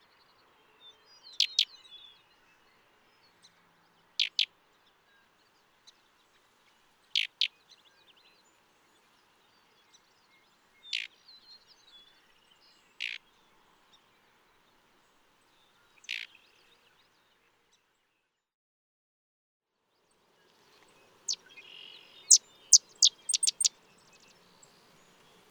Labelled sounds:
Sedge Wren (Cistothorus stellaris)